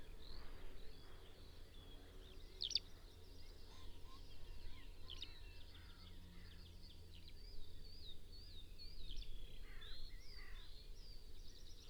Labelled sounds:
Eurasian Skylark (Alauda arvensis)
- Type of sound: call, flight call
- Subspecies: arvensis
- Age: adult
- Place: Ryedale District (near West Lutton), North Yorkshire, England, United Kingdom
- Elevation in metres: 120
- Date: 2023-06-28 06:48
- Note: Skylark call ... not edited ... background noise